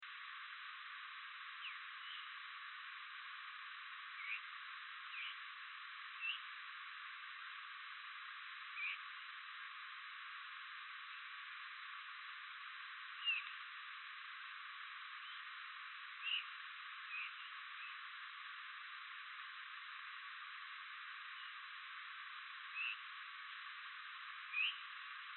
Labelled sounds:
Veery (Catharus fuscescens)
- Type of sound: flight call
- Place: United States Caroline New York Nocturnal Flight Call Recording Station, United States
- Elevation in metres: 420
- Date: 2013-08-22 05:00
- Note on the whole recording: This is a 1 minute recording of the morning fallout of Veery in upstate New York. Between August 20 and September 10 I record thousands of nocturnal flight call from Veery in the predawn